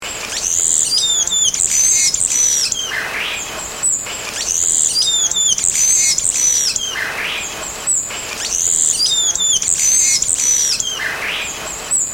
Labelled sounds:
Usambara Weaver (Ploceus nicolli)
- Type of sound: song
- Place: Ndundulu, Udzungwa Mts, Iringa Region, Tanzania
- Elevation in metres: 1880
- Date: 2007-03-07
- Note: Same song sequence repeated four times